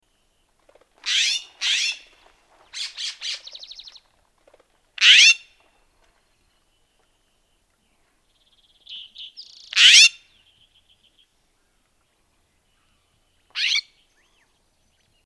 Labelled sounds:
Woodhouse's Scrub Jay (Aphelocoma woodhouseii)
- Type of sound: call
- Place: Tommy's Draw, Rio Blanco Co., Colorado, United States
- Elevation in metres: 2050
- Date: 2012-05-13 07:30
- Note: natural vocalization; calls from one of a small group of this species, perched on top of a small juniper tree